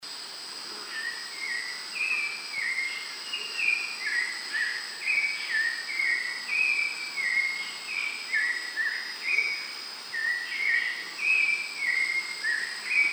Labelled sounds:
Hauxwell's Thrush (Turdus hauxwelli)
- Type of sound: song
- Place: Reserva Extrativista Alto Juruá. Foz do Breu, Brazil
- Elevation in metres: 240
- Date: 1999-09-12 09:50
- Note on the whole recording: Terra firme forest - natural song - seen after playback, when it sang very differently, more quietly, with shorter, more chopped up phrases, possibly with imitations of other species